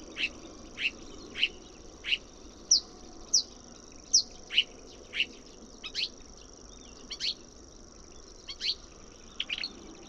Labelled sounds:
Marsh Warbler (Acrocephalus palustris)